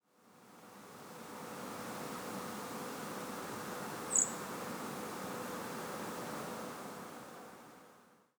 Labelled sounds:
Pale Thrush (Turdus pallidus)
- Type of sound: call, nocturnal flight call
- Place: Tianlin Community, Shanghai, China
- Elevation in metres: 10
- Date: 2022-11-16 05:05